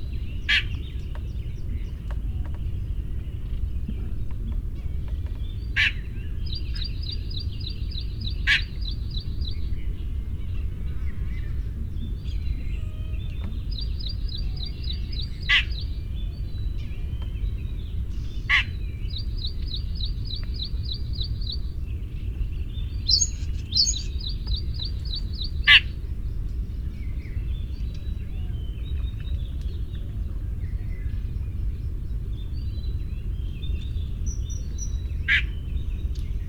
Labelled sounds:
Clamorous Reed Warbler (Acrocephalus stentoreus)
- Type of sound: call